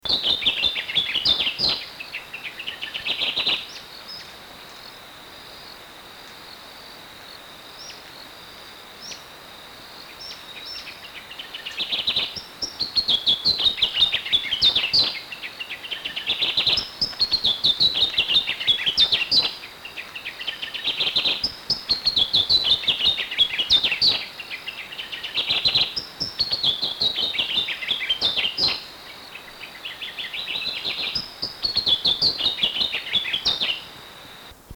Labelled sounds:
Two-banded Warbler (Myiothlypis bivittata)
- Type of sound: song
- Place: Jujuy; Calilegua National Park, Argentina
- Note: Previously published on AVoCet as AV7995. Certainty: 100%. ID determined by: not specifically indicated; recordist normally sees birds recorded and indicates if any question; matches XC cuts. GPS: xeno-canto. digitized from cassette